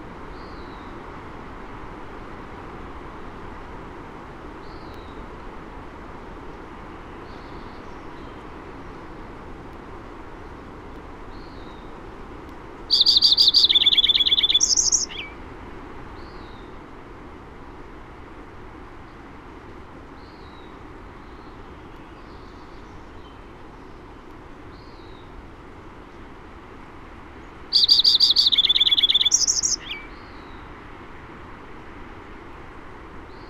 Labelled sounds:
Lincoln's Sparrow (Melospiza lincolnii)
- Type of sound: song